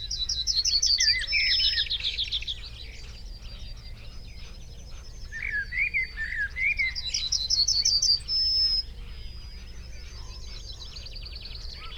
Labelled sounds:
Yellowhammer (Emberiza citrinella)
- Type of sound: song